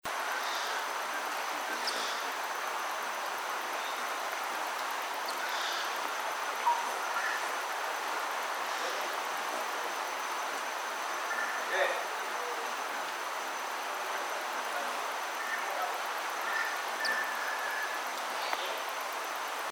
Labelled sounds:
Black-bellied Thorntail (Discosura langsdorffi)
- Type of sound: call
- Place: Manu Wildlife Centre, Madre de Dios, Peru
- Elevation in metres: 250
- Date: 2011-07-05 16:30
- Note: Male foraging at Verbena flowers at lodge dining hall. Photo: